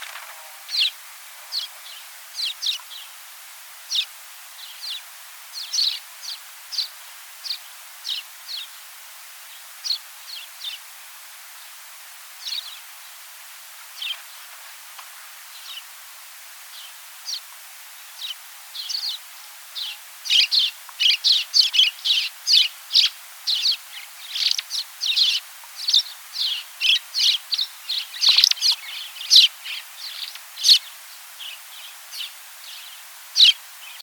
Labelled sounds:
Andean Swallow (Orochelidon andecola)
- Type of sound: call